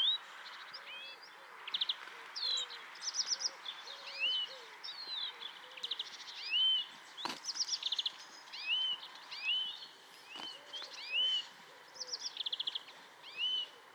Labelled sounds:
European Greenfinch (Chloris chloris)